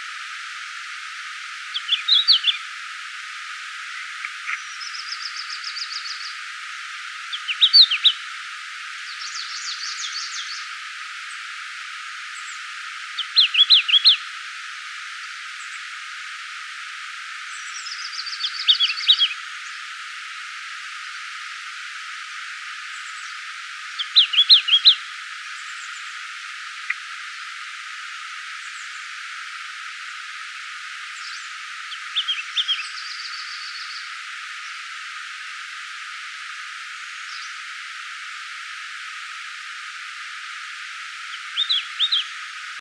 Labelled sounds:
Bianchi's Warbler (Phylloscopus valentini)
- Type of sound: song